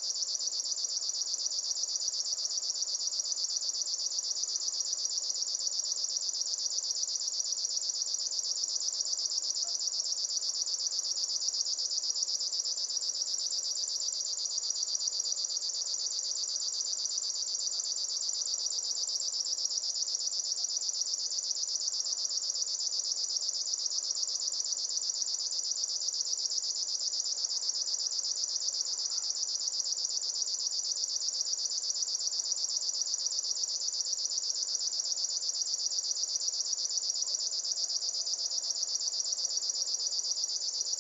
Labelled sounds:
River Warbler (Locustella fluviatilis)
- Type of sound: song